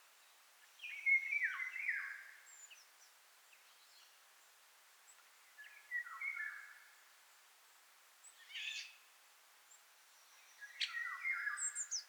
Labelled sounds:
Eurasian Golden Oriole (Oriolus oriolus)
- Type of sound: call, song
- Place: Kampinos NP, mazowieckie, Poland
- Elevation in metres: 70
- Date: 2020-07-14 07:00